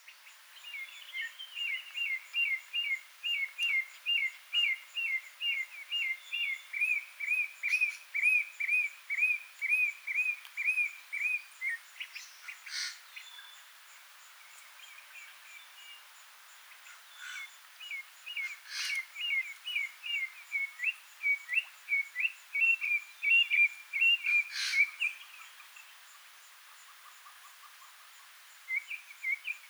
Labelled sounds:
African Thrush (Turdus pelios)
- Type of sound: song
- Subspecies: chiguancoides
- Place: Le Firdou, Kolda, Casamance, Senegal
- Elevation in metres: 10
- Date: 2017-05-18 07:15
- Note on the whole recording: Same bird as XC370970 and XC370972